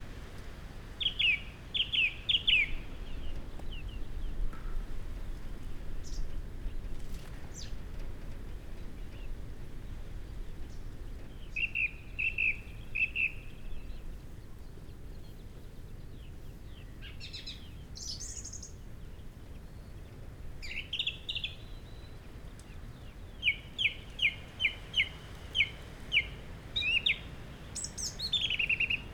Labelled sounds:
Song Thrush (Turdus philomelos)
- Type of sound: song
- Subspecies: clarkei
- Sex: male
- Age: adult
- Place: Ryedale District (near Helperthorpe), North Yorkshire, England, United Kingdom
- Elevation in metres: 80
- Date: 2020-03-28 05:45
- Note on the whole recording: Song thrush song ... parabolic on tripod ... to Zoom H5 ... not filtered ... background noise ... very blustery